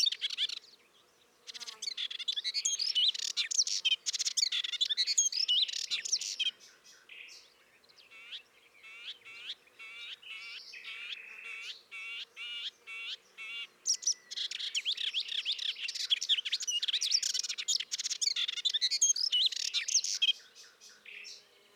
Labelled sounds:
Melodious Warbler (Hippolais polyglotta)
- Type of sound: song